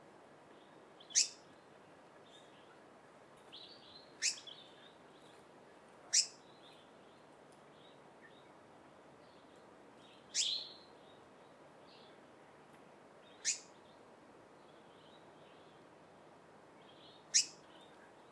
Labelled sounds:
Blue-mantled Crested Flycatcher (Trochocercus cyanomelas)
- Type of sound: alarm call, call
- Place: Sunday's River Valley Local Municipality (near Alexandria), Western District, Eastern Cape, South Africa
- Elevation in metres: 200
- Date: 2021-05-25 10:30